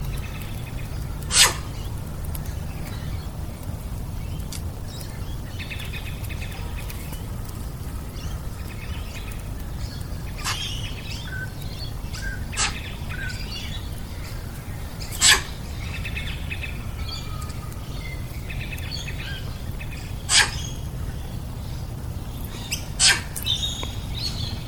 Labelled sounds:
Pheasant Coucal (Centropus phasianinus)
- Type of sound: call
- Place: Moorooka, Australia
- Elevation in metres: 60
- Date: 2010-09-26 07:07
- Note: bird feeding in Murraya paniculata, with small flock of interested Noisy Miners